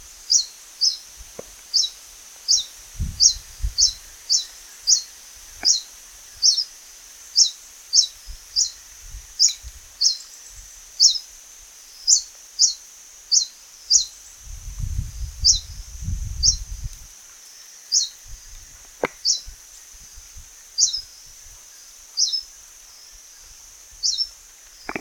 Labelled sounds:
Hume's Leaf Warbler (Phylloscopus humei)
- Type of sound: call
- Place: Mae Ai (near Malika), Mae Ai District, Chiang Mai, Thailand
- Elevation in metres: 1500
- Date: 2023-12-24 09:30